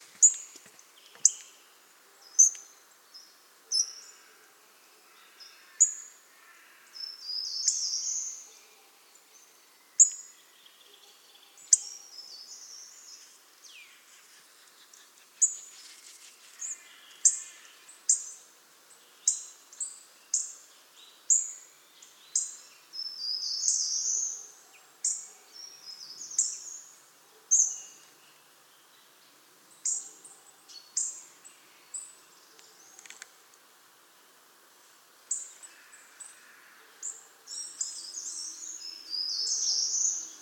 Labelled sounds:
Hawfinch (Coccothraustes coccothraustes)
- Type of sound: call
- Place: Raizeux, Yvelines, Île-de-France, France
- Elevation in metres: 170
- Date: 2020-02-18 09:00